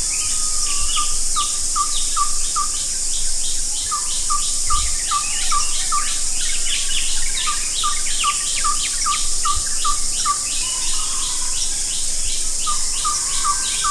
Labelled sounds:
Grey-faced Tit-Babbler (Mixornis kelleyi)
- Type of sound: song